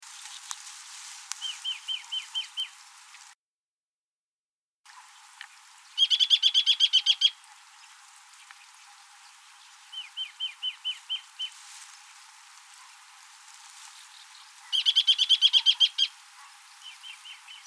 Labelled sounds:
Reed Parrotbill (Calamornis heudei)
- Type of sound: song
- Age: juvenile
- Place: Dongtan Nature Reserve, Chongming Island, Jiangsu Province, China
- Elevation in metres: 0
- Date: 2012-06-10 11:30